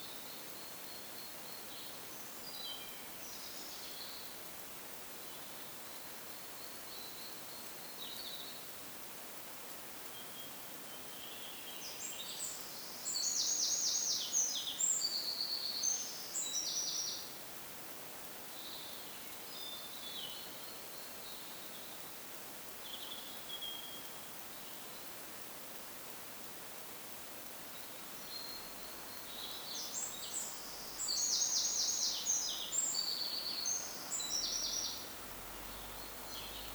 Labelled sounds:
Eurasian Wren (Troglodytes troglodytes)
- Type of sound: song